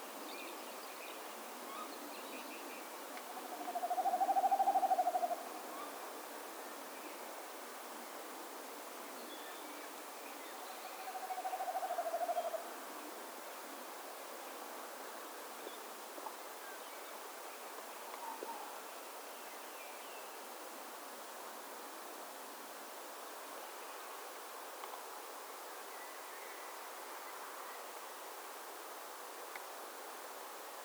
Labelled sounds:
Tawny Owl (Strix aluco)
- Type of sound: call